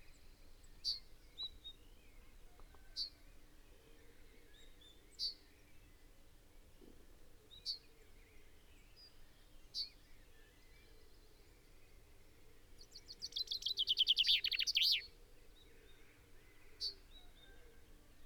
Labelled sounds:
Common Chaffinch (Fringilla coelebs)
- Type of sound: call